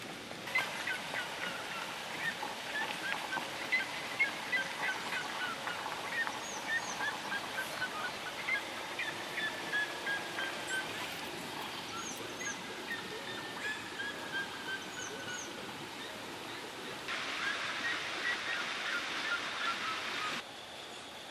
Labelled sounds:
Red-legged Seriema (Cariama cristata)
- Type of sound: song
- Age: adult
- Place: Caturaí-Goiás Rio dos peixes, Brazil
- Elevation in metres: 700
- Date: 2023-05-07 7:05
- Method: in the hand